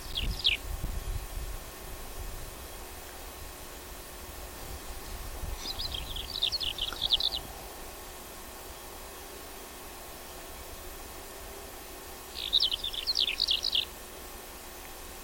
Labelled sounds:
Asian Short-toed Lark (Alaudala cheleensis)
- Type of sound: song